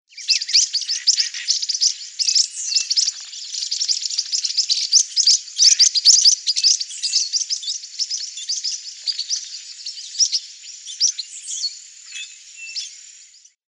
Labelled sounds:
Green-rumped Parrotlet (Forpus passerinus)
- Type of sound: call
- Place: Villa Lola area, Bolivar, Venezuela
- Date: 2002-07-24 08:00
- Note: ID certainty 100%. (Archiv. tape 152 side A track 13 seq. A)